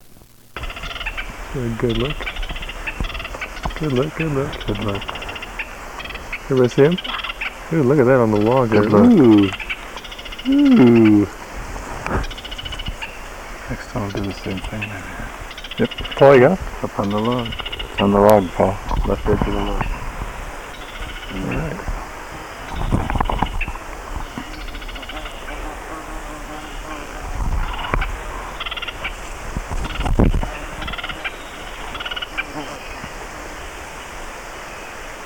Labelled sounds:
McConnell's Spinetail (Synallaxis macconnelli)
- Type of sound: song
- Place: La Escalera, Sierra de Lema, Bolívar, Venezuela
- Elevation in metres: 1300
- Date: 1994-07-11
- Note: Two birds. Human voices in background